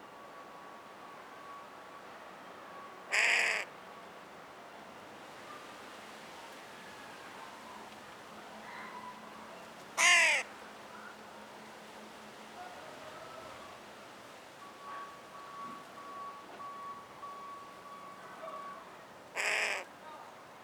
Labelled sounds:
Carrion Crow (Corvus corone)
- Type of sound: begging call